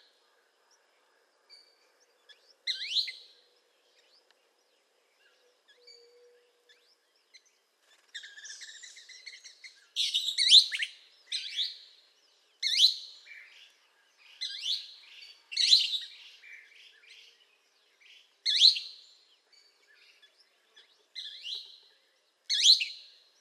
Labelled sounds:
Thick-billed Kingbird (Tyrannus crassirostris)
- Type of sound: call